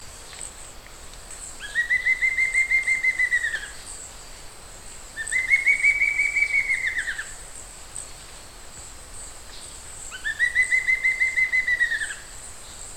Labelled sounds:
Spot-breasted Antvireo (Dysithamnus stictothorax)